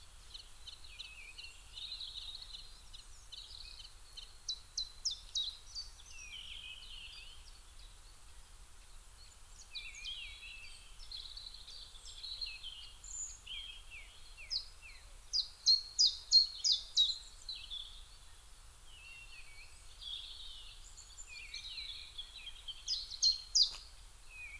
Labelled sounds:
Common Chiffchaff (Phylloscopus collybita)
- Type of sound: song
- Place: Quinçay, Vienne, Nouvelle-Aquitaine, France
- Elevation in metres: 140
- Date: 2020-03-17 11:00